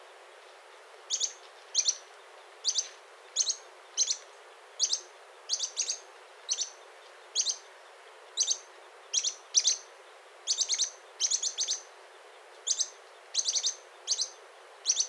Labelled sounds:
Pallid Spinetail (Cranioleuca pallida)
- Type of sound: call